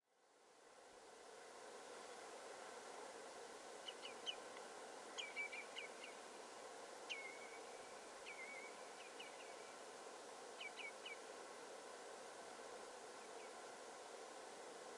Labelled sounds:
Common Redshank (Tringa totanus)
- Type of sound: nocturnal flight call
- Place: Landsort, Nynäshamn Municipality, Stockholms län, Sweden
- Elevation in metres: 10
- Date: 2021-05-20 22:30
- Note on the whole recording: A group of birds migrating up the Baltic Coast at night